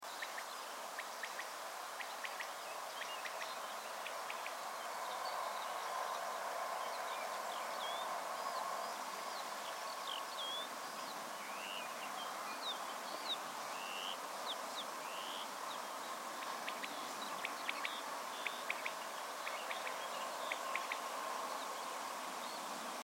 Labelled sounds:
Common Quail (Coturnix coturnix)
- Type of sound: song
- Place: De Drentsche Aa (near Gasteren), Aa en Hunze, Drenthe, Netherlands
- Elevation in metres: 10
- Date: 2012-07-15 15:00